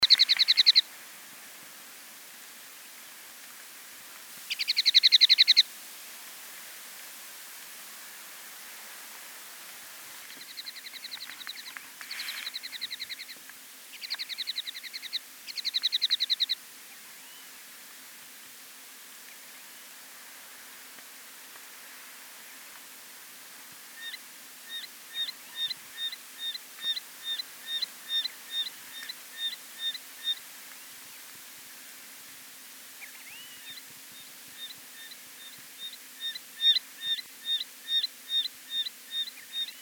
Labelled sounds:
Karoo Eremomela (Eremomela gregalis)
- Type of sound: call
- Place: c35km from R355 on rd into Tankwa Karoo NP, Breede River DC, Cape Winelands, Western Cape, South Africa
- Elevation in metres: 400
- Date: 2019-10-23 07:52